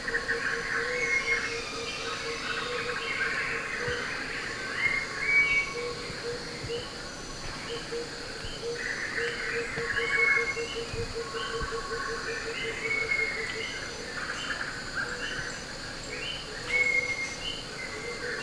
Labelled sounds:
Tanzanian Illadopsis (Illadopsis distans)